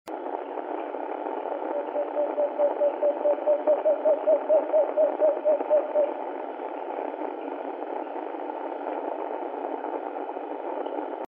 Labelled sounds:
Tawny-bellied Screech Owl (Megascops watsonii)
- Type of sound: song
- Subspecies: watsonii
- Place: Yuturi Lodge, Orellana, Ecuador
- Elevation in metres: 220
- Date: 2001-04-14 00:00